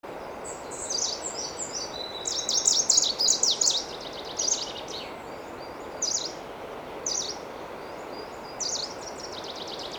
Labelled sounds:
Green Warbler (Phylloscopus nitidus)
- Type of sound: call, song
- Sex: male
- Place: Sym, Astara, Azerbaijan
- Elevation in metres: 500
- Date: 2019-04-17 08:00